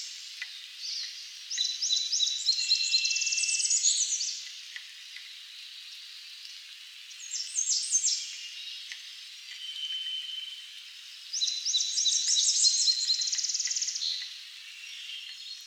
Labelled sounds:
American Redstart (Setophaga ruticilla)
- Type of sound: song